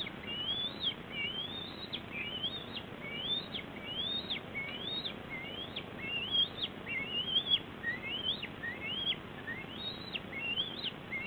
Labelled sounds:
Crested Honey Buzzard (Pernis ptilorhynchus)
- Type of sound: begging call